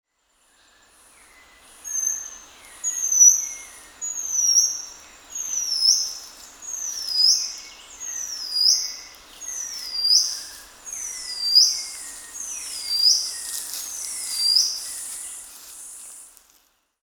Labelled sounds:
Brazilian Laniisoma (Laniisoma elegans)
- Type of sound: canto
- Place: REGUA - Trilha Verde - Cota 1350, Brazil
- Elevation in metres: 400
- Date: 2019-11-04 15:30